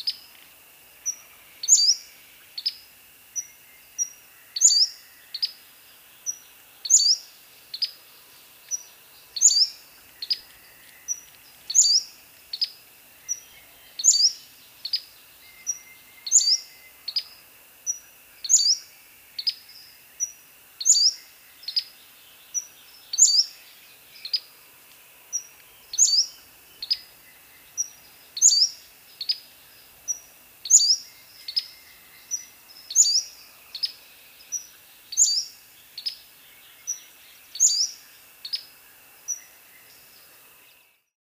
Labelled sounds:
Pacific-slope Flycatcher (Empidonax difficilis)
- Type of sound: dawn song